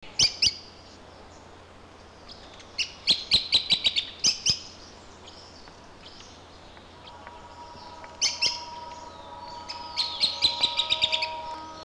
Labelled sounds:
Creamy-crested Spinetail (Cranioleuca albicapilla)
- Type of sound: call
- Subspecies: albigula
- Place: Tambomachay - near Cusco city, Peru
- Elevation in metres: 3725
- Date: 2008-01-24 07:30
- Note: Calls that turn into a song